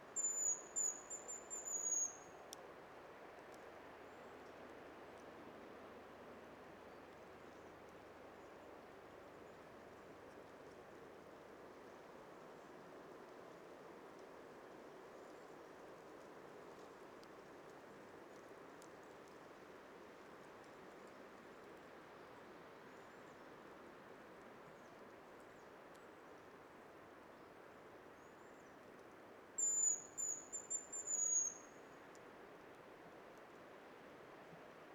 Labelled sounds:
Hazel Grouse (Tetrastes bonasia)
- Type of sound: song